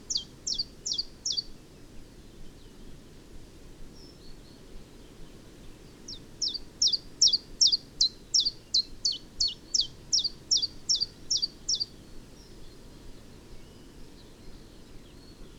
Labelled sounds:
Common Chiffchaff (Phylloscopus collybita)
- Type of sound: song